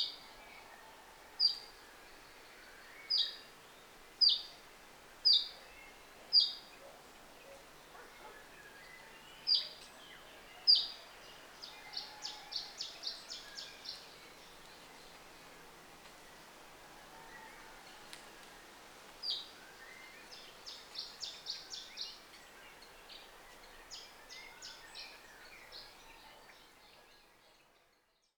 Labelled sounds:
Canary Islands Chiffchaff (Phylloscopus canariensis)